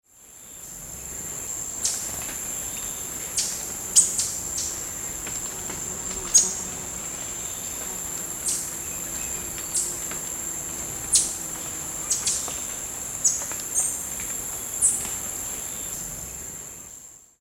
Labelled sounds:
Tawny-crested Tanager (Tachyphonus delatrii)
- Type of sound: call
- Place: Esmeraldas: Playa de Oro, village and vicinity, Río Santiago, Ecuador
- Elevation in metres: 260